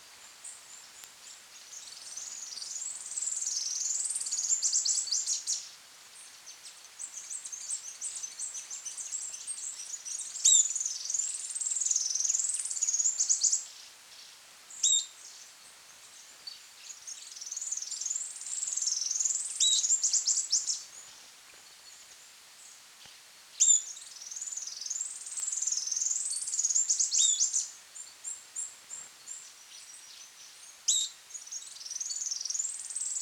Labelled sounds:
Citrine Warbler (Myiothlypis luteoviridis)
- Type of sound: song